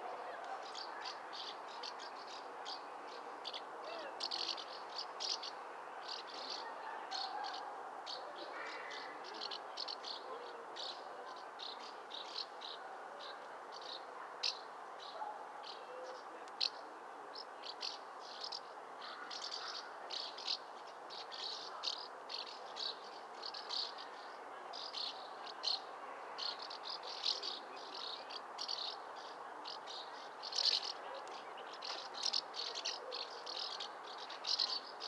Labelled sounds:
Common House Martin (Delichon urbicum)
- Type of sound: flight call